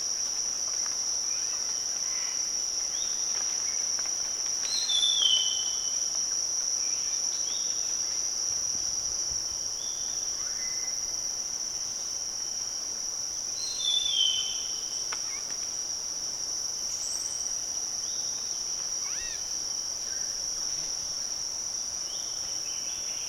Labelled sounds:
Malayan Black-capped Babbler (Pellorneum nigrocapitatum)
- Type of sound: song